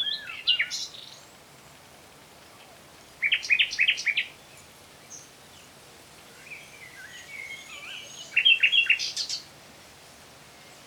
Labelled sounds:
Common Nightingale (Luscinia megarhynchos)
- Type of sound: song